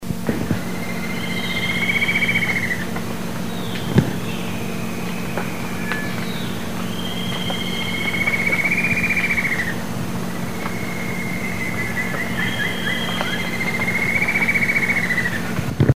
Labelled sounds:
Curve-billed Scythebill (Campylorhamphus procurvoides)
- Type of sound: song
- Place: Brazil RIo Teles-Pires, Município de Paranaíta, Mato Grosso, Brazil
- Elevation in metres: 100
- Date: 2009-05-14 09:00